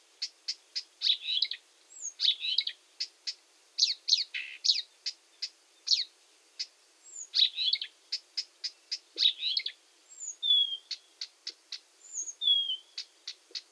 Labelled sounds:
Blyth's Reed Warbler (Acrocephalus dumetorum)
- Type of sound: song